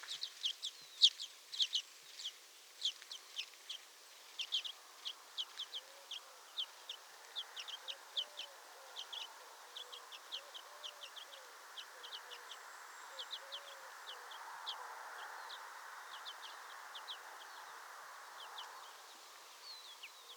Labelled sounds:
Lesser Redpoll (Acanthis cabaret)
- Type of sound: flight call
- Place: Saint-Léger-en-Yvelines, Yvelines, Île-de-France, France
- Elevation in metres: 130
- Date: 2021-01-24 08:30